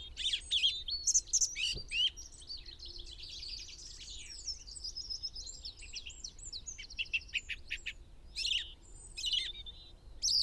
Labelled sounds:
Song Thrush (Turdus philomelos)
- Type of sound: song